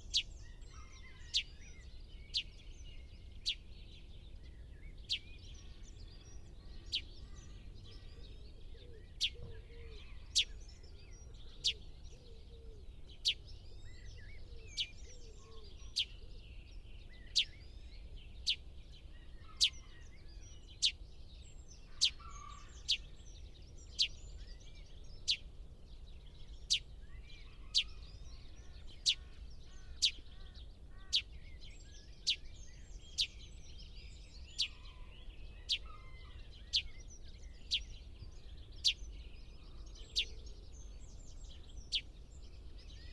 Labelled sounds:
Eurasian Tree Sparrow (Passer montanus)
- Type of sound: call